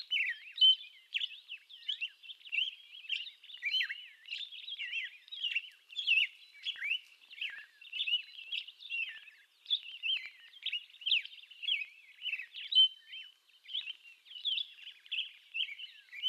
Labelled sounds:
Black-headed Grosbeak (Pheucticus melanocephalus)
- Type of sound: dawn song